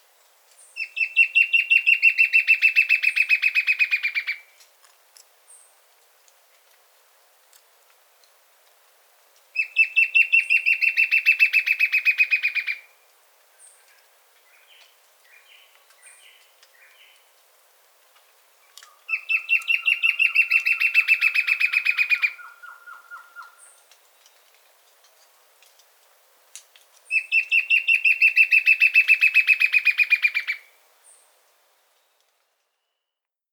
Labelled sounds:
Black-tailed Antbird (Myrmoborus melanurus)
- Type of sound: song
- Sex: male
- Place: Reserva Natural Palmarí, Rio Javarí, AM, Brazil
- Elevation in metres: 80
- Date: 2018-10-18 10:30